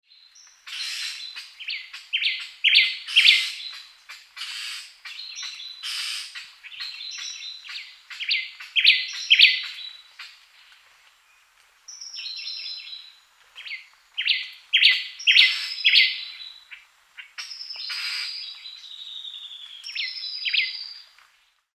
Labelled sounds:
Evergreen Forest Warbler (Bradypterus lopezi)
- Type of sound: song
- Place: Lavushi Manda NP, Muchinga Province, Zambia
- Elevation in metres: 1300
- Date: 2021-03-09 00:00